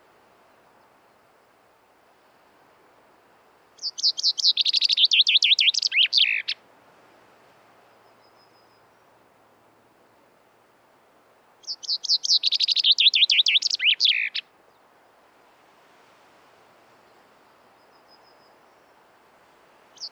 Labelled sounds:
Common Chaffinch (Fringilla coelebs)
- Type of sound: song